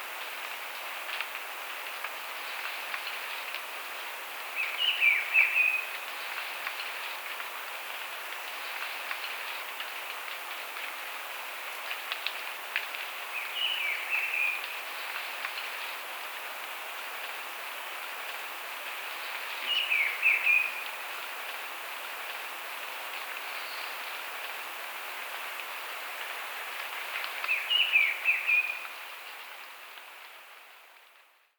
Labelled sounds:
Rufous-browed Peppershrike (Cyclarhis gujanensis)
- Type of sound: song